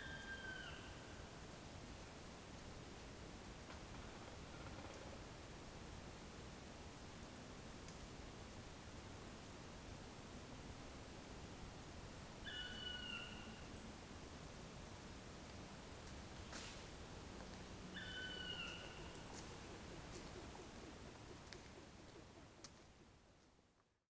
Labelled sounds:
Black Woodpecker (Dryocopus martius)